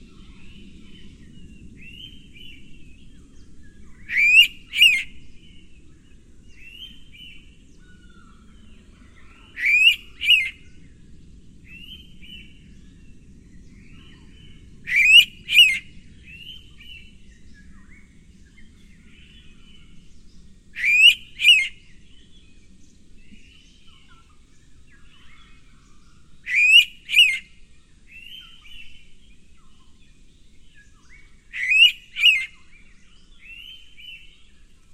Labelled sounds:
Indian Pitta (Pitta brachyura)
- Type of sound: call
- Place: Bondla Wildlife Sanctuary, North Goa, Goa, India
- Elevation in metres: 320
- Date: 2009-04-20 08:10